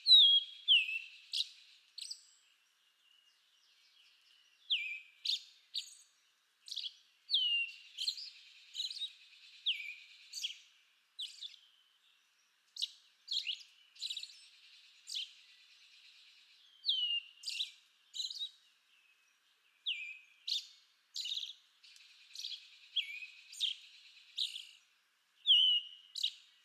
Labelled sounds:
American Robin (Turdus migratorius)
- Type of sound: song